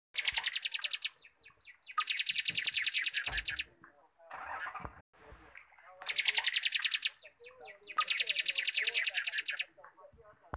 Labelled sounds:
Carruthers's Cisticola (Cisticola carruthersi)
- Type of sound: song
- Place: mlaga, rubondo island Np, Tanzania
- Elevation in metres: 1117
- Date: 2019-06-08 17:07